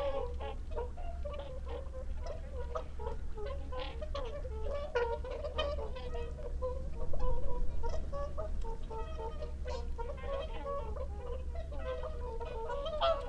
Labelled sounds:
Whooper Swan (Cygnus cygnus)